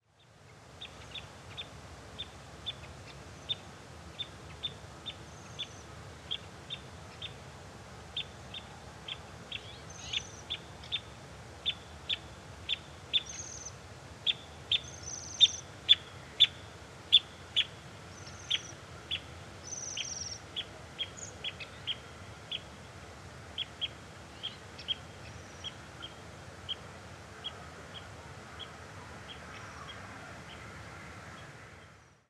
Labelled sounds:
Parrot Crossbill (Loxia pytyopsittacus)
- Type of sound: flight call
- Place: Kåddis, Umeå, Västerbottens län, Sweden
- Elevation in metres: 60
- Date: 2023-10-02 07:00
- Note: SNR 41dB (ISO/ITU). Call type N21